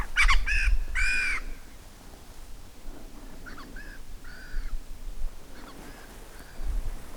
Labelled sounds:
White-tailed Ptarmigan (Lagopus leucura)
- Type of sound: song
- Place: Mushroom Rock, Rocky Mountains NP, Larimer County, Colorado, United States
- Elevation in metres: 3700
- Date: 2018-08-09 06:00